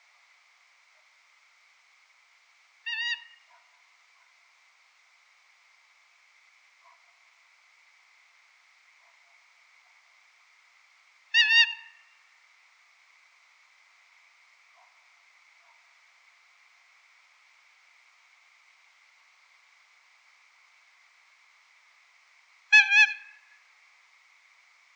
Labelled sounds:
Eurasian Coot (Fulica atra)
- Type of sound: nocturnal flight call
- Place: Augan, Morbihan, Bretagne, France
- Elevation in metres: 90
- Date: 2020-04-12 23:30